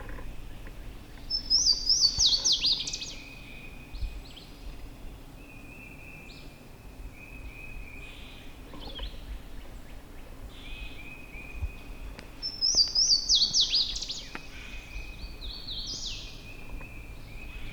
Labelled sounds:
Louisiana Waterthrush (Parkesia motacilla)
- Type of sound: song
- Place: Nada Tunnel, Red River Gorge, Kentucky, United States
- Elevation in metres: 380
- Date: 2018-05-04 8:46